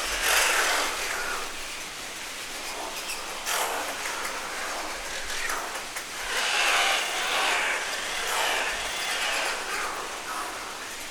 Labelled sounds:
Oilbird (Steatornis caripensis)